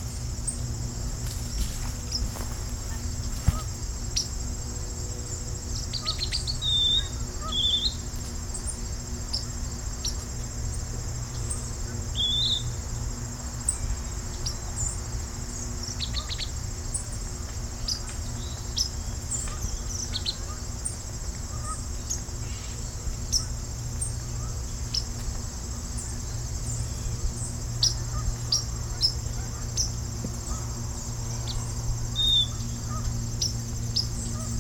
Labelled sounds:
White-crowned Sparrow (Zonotrichia leucophrys)
- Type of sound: subsong
- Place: Sandy Hook, Monmouth Co., NJ, United States
- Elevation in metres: 0
- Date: 2020-10-23 07:30